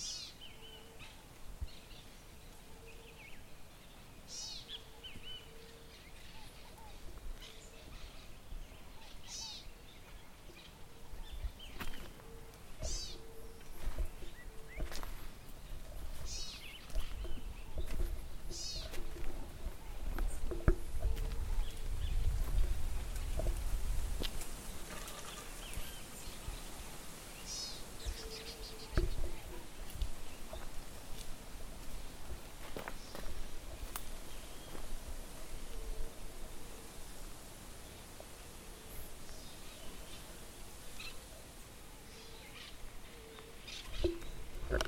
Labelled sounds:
Tropical Gnatcatcher (Polioptila plumbea)
- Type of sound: song